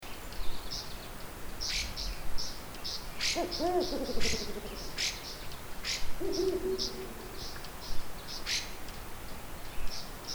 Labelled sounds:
Lesser Horned Owl (Bubo magellanicus)
- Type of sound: song
- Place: Valle Challhuaco, Bariloche (PN Nahuel Huapi), Río Negro, Argentina
- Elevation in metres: 1500
- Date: 2012-11-11 20:30